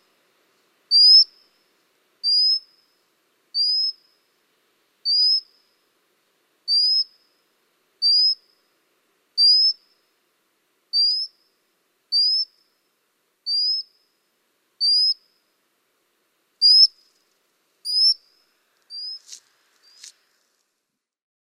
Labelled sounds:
White-capped Redstart (Phoenicurus leucocephalus)
- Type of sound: call